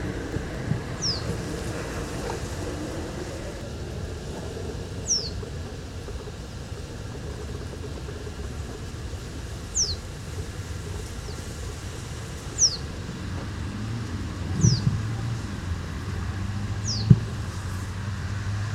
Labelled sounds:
Common Reed Bunting (Emberiza schoeniclus)
- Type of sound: call
- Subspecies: schoeniclus
- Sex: male
- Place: Montfoort, Lopik, Utrecht, Netherlands
- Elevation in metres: 0
- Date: 2021-10-24 10:30
- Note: Calling from top of reed